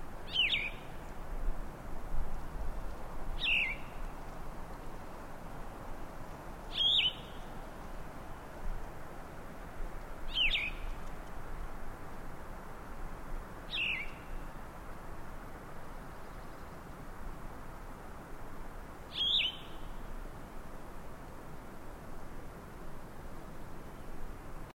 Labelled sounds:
Yellow-throated Vireo (Vireo flavifrons)
- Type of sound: song